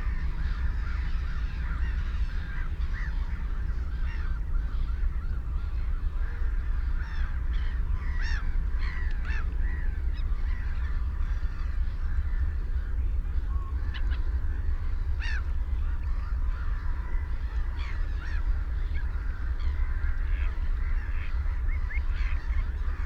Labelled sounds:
Black-headed Gull (Chroicocephalus ridibundus)